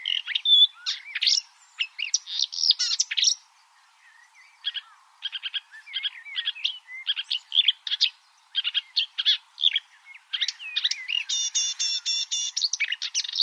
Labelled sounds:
Marsh Warbler (Acrocephalus palustris)
- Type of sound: song